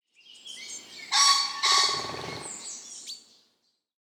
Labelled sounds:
Common Pheasant (Phasianus colchicus)
- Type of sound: song
- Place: Ziarat, Golestan Province, Iran
- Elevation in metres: 1200
- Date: 2022-04-27 06:15